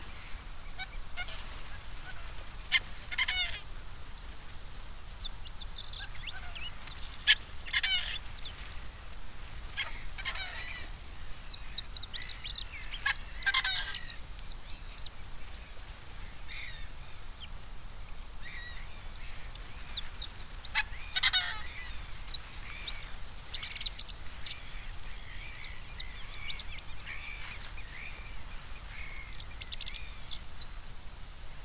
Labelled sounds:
Grassland Yellow Finch (Sicalis luteola)
- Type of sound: song
- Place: Taim area, Rio Grande do Sul, Brazil
- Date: 2005-08-08 08:00
- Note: ID certainty 80%. (Archiv. tape 382 side A track 3 seq. A)